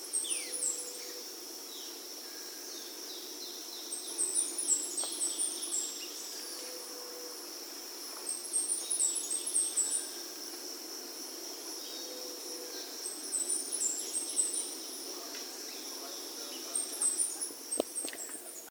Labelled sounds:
Orange-billed Sparrow (Arremon aurantiirostris)
- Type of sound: song